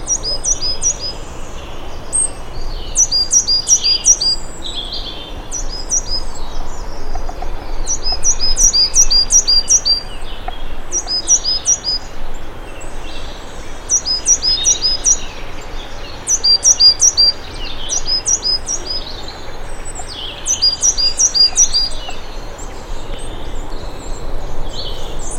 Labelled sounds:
Coal Tit (Periparus ater)